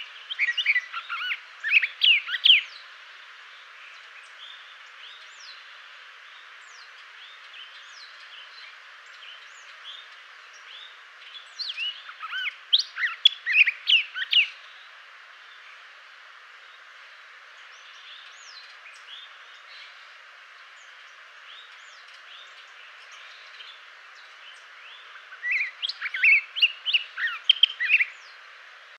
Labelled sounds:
Curve-billed Thrasher (Toxostoma curvirostre)
- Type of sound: song